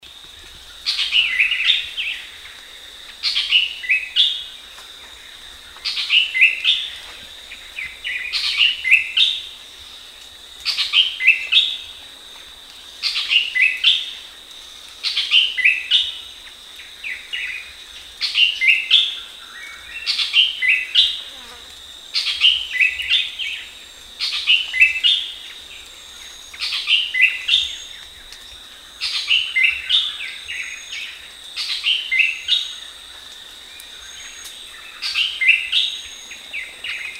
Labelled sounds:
Shining Drongo (Dicrurus atripennis)
- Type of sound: song
- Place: Korup National Park, Cameroon
- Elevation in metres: 100
- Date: 2012-03-29
- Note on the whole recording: Moving with a small bird party at mid level in the understory